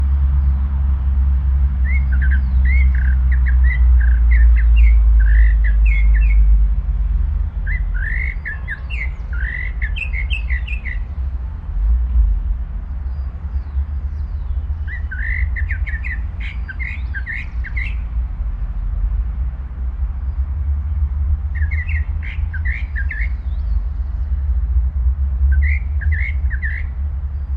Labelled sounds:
Tropical Mockingbird (Mimus gilvus)
- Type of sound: song
- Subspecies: tolimensis
- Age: adult
- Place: Ecoparque Sabana, Colombia
- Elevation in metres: 2600
- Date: 2020-07-29 10:00